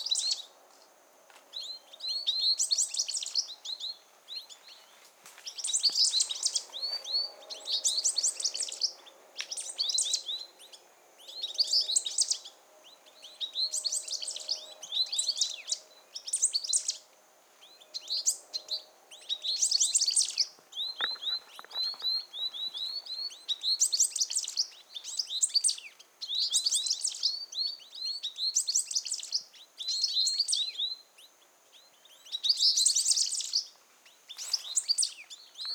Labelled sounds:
Plumbeous Euphonia (Euphonia plumbea)